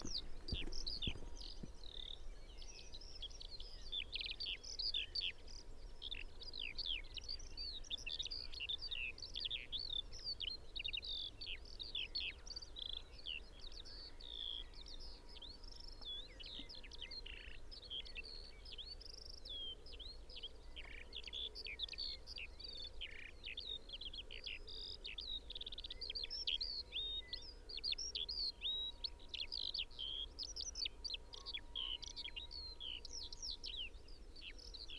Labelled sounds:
Eurasian Skylark (Alauda arvensis)
- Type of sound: song
- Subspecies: arvensis
- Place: Ryedale District (near West Lutton), North Yorkshire, England, United Kingdom
- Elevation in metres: 90
- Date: 2022-05-12 06:21